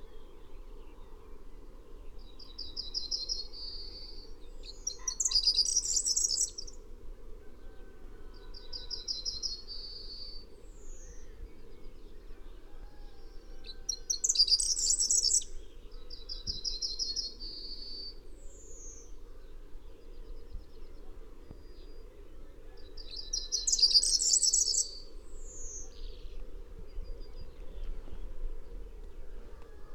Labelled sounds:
Corn Bunting (Emberiza calandra)
- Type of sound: song